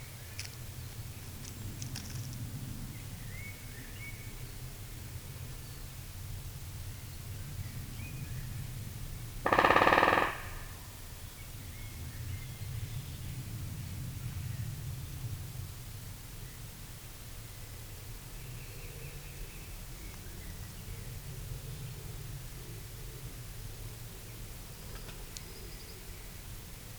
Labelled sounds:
Great Spotted Woodpecker (Dendrocopos major)
- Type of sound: drumming